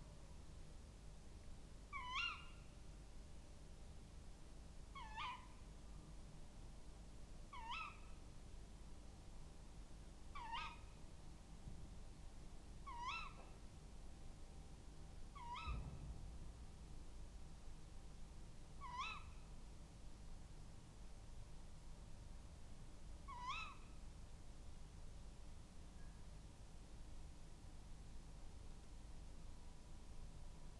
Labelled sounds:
Tawny Owl (Strix aluco)
- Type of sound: call